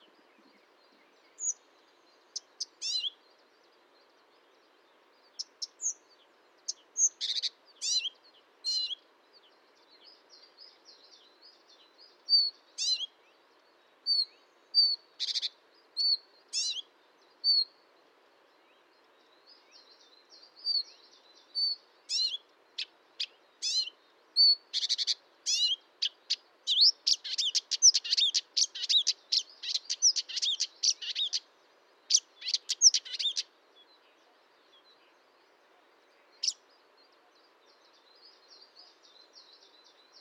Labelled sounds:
Blyth's Reed Warbler (Acrocephalus dumetorum)
- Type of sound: song
- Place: Bjelaja Uba, Kazakhstan
- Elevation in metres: 738
- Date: 2011-05-20 04:46
- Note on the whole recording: part 1